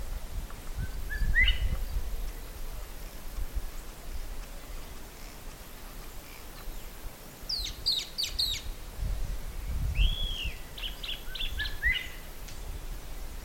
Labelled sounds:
Spot-bellied Bobwhite (Colinus leucopogon)
- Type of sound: song
- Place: Finca Ardea Alba Robles, Jinotega, Nicaragua
- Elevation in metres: 950
- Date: 2015-06-09 08:00
- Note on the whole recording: Open area with scattered trees, grassland, a lake near by